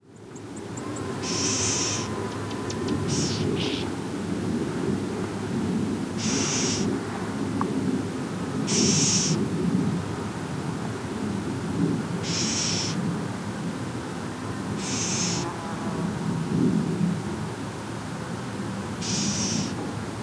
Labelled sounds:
Black-tailed Gnatcatcher (Polioptila melanura)
- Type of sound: call
- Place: Joshua Tree National Park, (Lost Palms Oasis Trail), California, United States
- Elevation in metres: 950
- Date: 2017-02-16 15:16
- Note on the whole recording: Scolding calls and some ti-ti-ti calls